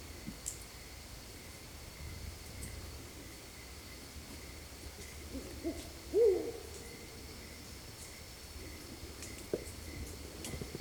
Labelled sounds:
Black-banded Owl (Strix huhula)